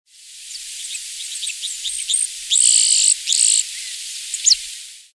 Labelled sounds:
Grassland Yellow Finch (Sicalis luteola)
- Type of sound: song
- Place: Perdices, Gualeguaychu, Entre Rios, Argentina
- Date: 2001-03-11